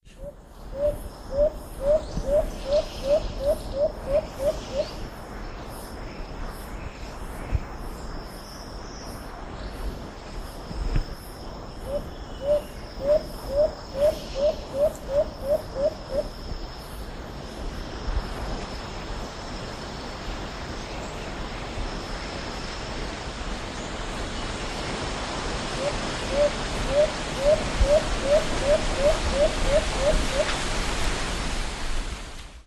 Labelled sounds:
White-eared Brown Dove (Phapitreron leucotis)
- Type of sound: song
- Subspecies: nigrorum
- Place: Mount Kanlaon, Negros, Philippines
- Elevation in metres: 2300
- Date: 2012-03-14 08:30